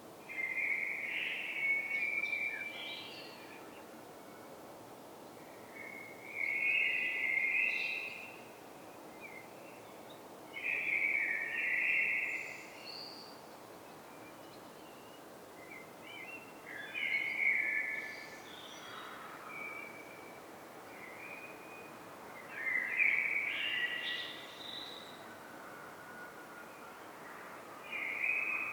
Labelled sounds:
Common Blackbird (Turdus merula)
- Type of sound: song